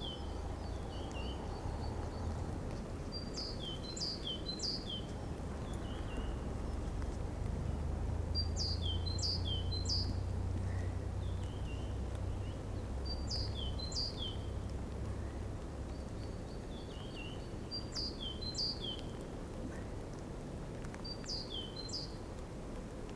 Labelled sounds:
Great Tit (Parus major)
- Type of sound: song